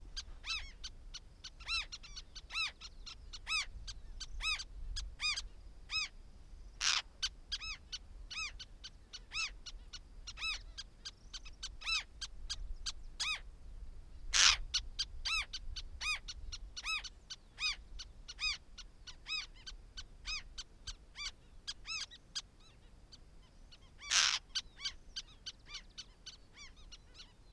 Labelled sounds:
Yellow-billed Tern (Sternula superciliaris)
- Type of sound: alarm call, flight call
- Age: adult
- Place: Bancos del caraballo, Argentina
- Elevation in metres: 0
- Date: 2020-12-27 06:30
- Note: vuelos rasantes al ingresar a la colonia reproductiva